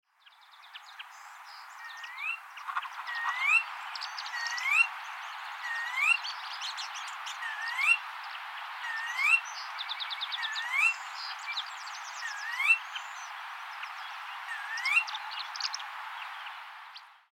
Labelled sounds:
Sora (Porzana carolina)
- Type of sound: call
- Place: Revelstoke, Columbia-Shuswap, British Columbia, Canada
- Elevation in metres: 440
- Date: 2016-06-11 08:30